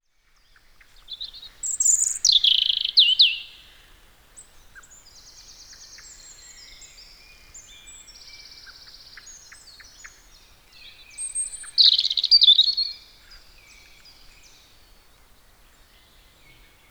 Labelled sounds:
European Robin (Erithacus rubecula)
- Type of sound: song
- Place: East Hertfordshire District, Hertfordshire, England, United Kingdom
- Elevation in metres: 90
- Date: 2024-03-21 08:14